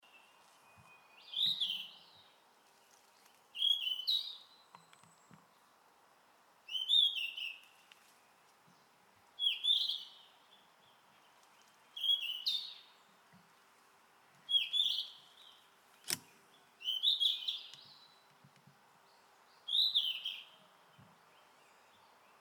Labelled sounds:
Yellow-rumped Flycatcher (Ficedula zanthopygia)
- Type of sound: song
- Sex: male
- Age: adult
- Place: 茅家埠, Hang Zhou Shi, Zhe Jiang Sheng, China
- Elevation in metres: 10
- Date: 2014-05-23 05:26